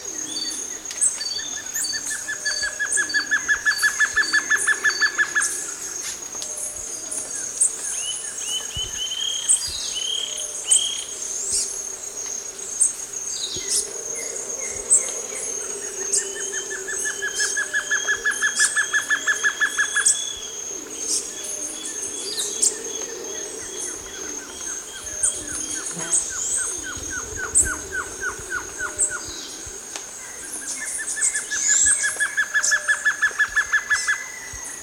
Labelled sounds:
Guianan Trogon (Trogon violaceus)
- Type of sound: song
- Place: Caño Colorado, Monagas 0 -, Venezuela
- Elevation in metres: 20
- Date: 1994-03-05